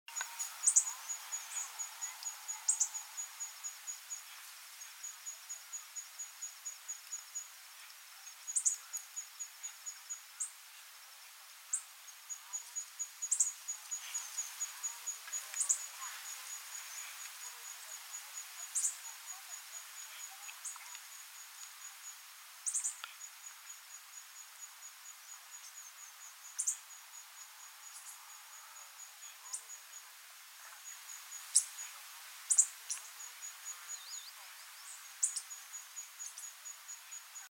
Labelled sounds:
Abyssinian Slaty Flycatcher (Melaenornis chocolatinus)
- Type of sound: call
- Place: North Shewa, Oromia, Ethiopia
- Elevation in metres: 2500
- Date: 2015-01-03 17:00